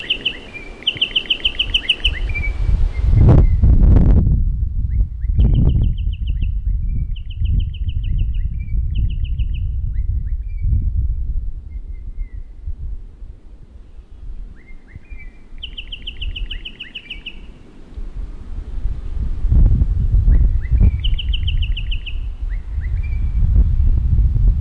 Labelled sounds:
Bokmakierie (Telophorus zeylonus)
- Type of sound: call
- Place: Bramleyshoek, Clarens, Free State, South Africa
- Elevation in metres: 1900
- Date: 2009-11-08 15:00